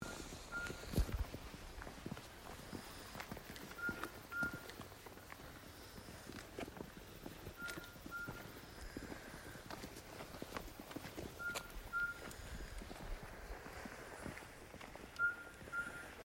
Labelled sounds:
Mountain Scops Owl (Otus spilocephalus)
- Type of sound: call
- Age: adult
- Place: Bompu Camp, Eaglenest, Arunachal Pradesh, India
- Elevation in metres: 1900
- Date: 2019-03-24 08:00